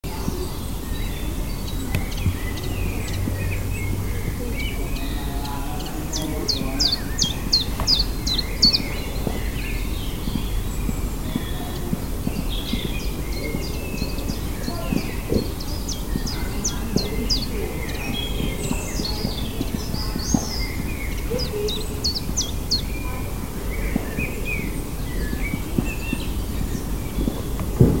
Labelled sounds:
Common Chiffchaff (Phylloscopus collybita)
- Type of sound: song
- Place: Amersfoort, Amersfoort, Utrecht, Netherlands
- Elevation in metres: 10
- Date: 2018-04-11 17:30
- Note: near tennis court. 2 birds (15-16 s), in thick, young spruces. courtship song? level -12 dB, lowcut 120 Hz